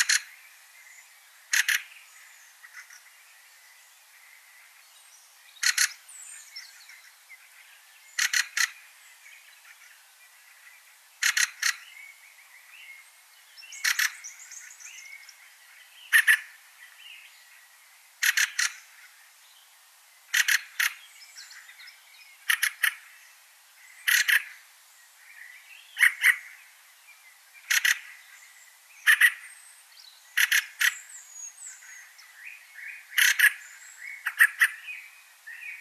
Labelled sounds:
Fieldfare (Turdus pilaris)
- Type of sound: song